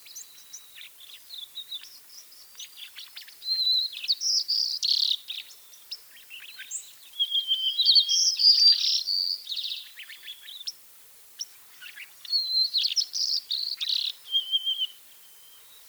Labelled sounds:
White-crowned Sparrow (Zonotrichia leucophrys)